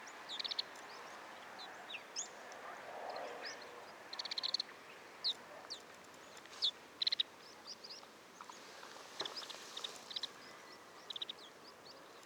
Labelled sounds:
Lapland Longspur (Calcarius lapponicus)
- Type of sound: call, flight call
- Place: Marck, Pas-de-Calais, Hauts-de-France, France
- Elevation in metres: 0
- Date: 2020-10-03 14:00